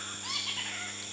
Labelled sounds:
Squirrel Cuckoo (Piaya cayana)
- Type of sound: call
- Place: Cocha Cashu Biological Station, Manu National Park, Peru
- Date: 2001-09-23
- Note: single cackle. Habitat: Evergreen lowland forest, Flood plain forest. Ref: CC10B495